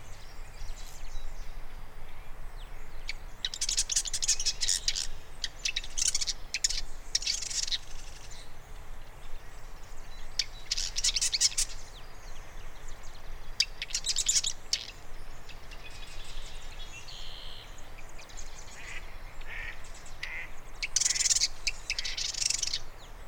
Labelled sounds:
Marsh Wren (Cistothorus palustris)